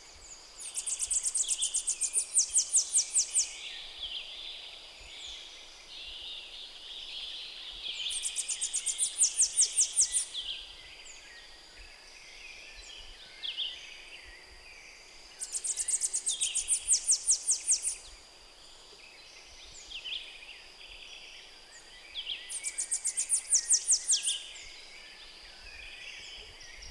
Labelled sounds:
Bananaquit (Coereba flaveola)
- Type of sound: song